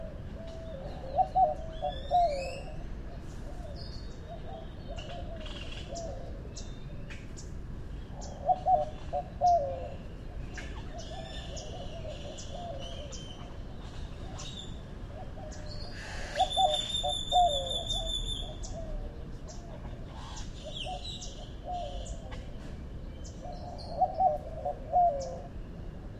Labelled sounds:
White-winged Dove (Zenaida asiatica)
- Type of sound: song
- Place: Mérida, Merida, Yucatán, Mexico
- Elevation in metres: 10
- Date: 2017-02-17 07:30